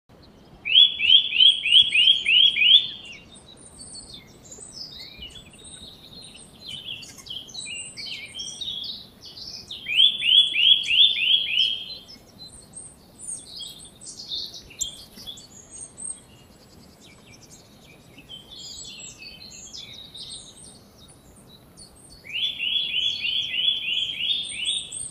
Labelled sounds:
Eurasian Nuthatch (Sitta europaea)
- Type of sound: call
- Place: Brandenburg (near Heidesee), Brandenburg, Germany
- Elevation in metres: 30
- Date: 2017-04-13 08:45